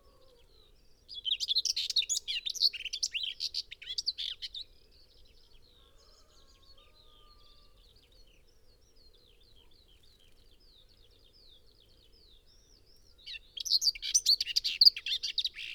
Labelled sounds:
Common Whitethroat (Curruca communis)
- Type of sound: song